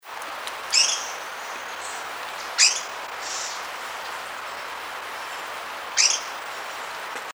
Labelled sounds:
Serra do Mar Tyrannulet (Phylloscartes difficilis)
- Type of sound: song
- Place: Itatiaia National Park. Rio Maromba trail, Brazil
- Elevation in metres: 2400
- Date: 1998-06-28 09:58